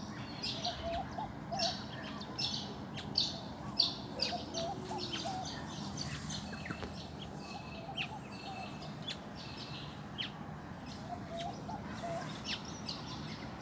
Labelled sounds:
White-gaped Honeyeater (Stomiopera unicolor)
- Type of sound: call